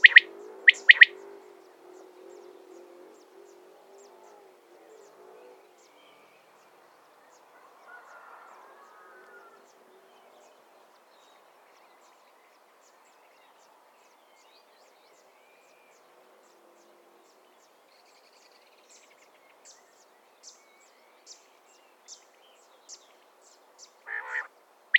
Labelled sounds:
Common Quail (Coturnix coturnix)
- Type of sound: song